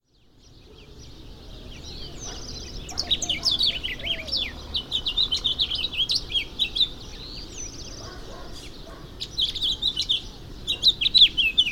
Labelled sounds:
House Finch (Haemorhous mexicanus)
- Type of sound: song
- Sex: male
- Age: adult
- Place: Santa Cruz Xoxocotlán, Santa Cruz Xoxocotlán, Oaxaca, Mexico
- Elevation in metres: 1500
- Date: 2020-06-07 07:30
- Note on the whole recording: Bird singing among the branches of a Jacaranda tree at 6-m height. Equipment: Ornitronik Parabolic microphone 23" and Tascam DR-40 recorder. Bird voice recorded in a residential zone surrounded by empty lots with secondary-growth vegetation during the COVID-19 quarantine